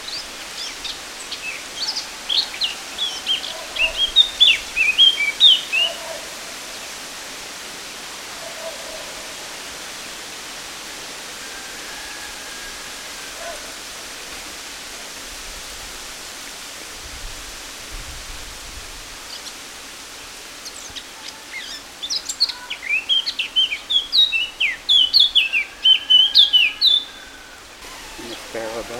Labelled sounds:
Eurasian Blackcap (Sylvia atricapilla)
- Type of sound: song
- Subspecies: gularis
- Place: Jardim Botanico, Ilhas de Sotavento, Cape Verde
- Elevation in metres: 360
- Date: 2016-04-28 15:00